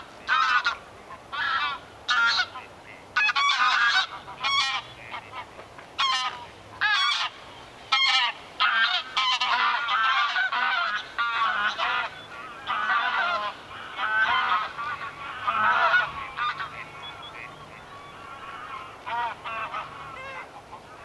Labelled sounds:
Greylag Goose (Anser anser)
- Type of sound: flight call
- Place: Otmoor RSPB, Oxfordshire, England, United Kingdom
- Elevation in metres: 60
- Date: 2021-09-29 18:52
- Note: A flock of nine birds flying over a pond, surrounded by reedbeds. No edits, recorded using Olympus LS-P1